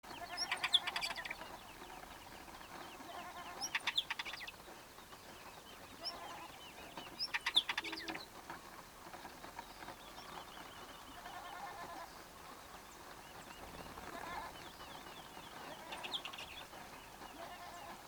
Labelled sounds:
Northern Wheatear (Oenanthe oenanthe)
- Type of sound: call, song
- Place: Büzeyir, Lerik, Ardabil Province, Azerbaijan
- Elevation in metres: 1500
- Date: 2019-04-12 06:00